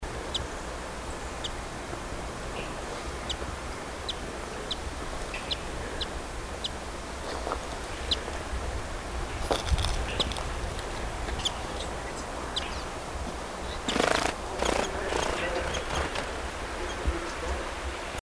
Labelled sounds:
Red Crossbill (Loxia curvirostra)
- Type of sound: call
- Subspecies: himalayensis
- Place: Tobacco field below Chele La, Bhutan
- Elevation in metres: 3800
- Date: 2012-11-04 10:30
- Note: Male and female foraging on the floor of a tobacco drying barn as I got a bit close it flew out to a close bush. Many were seen here